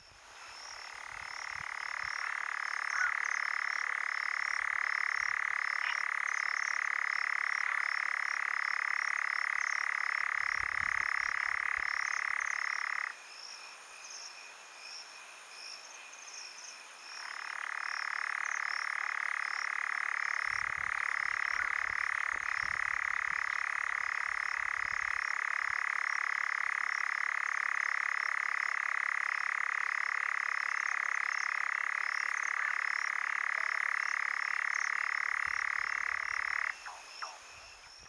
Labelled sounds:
Long-tailed Nightjar (Caprimulgus climacurus)
- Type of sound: call, song
- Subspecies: climacurus
- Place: Djoudj NP, Saint-Louis, Senegal
- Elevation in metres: 0
- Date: 2016-11-16 18:45